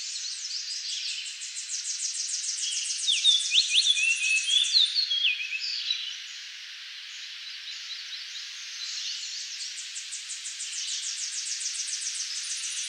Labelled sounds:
Red Fox Sparrow (Passerella iliaca)
- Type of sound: song